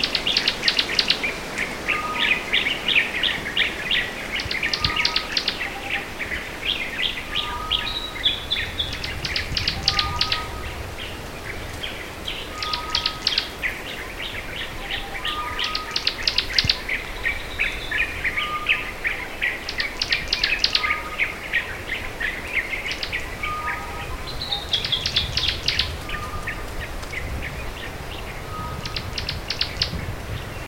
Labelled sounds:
Grey-backed Camaroptera (Camaroptera brevicaudata)
- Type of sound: call